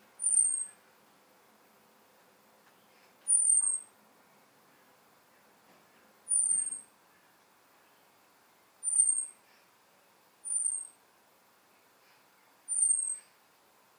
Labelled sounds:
European Robin (Erithacus rubecula)
- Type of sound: alarm call